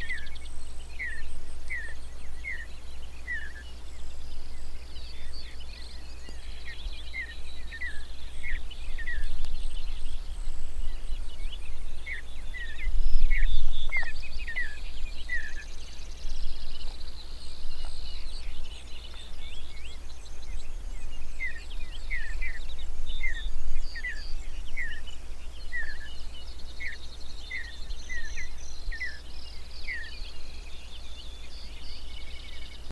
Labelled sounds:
Mountain Bluebird (Sialia currucoides)
- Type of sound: song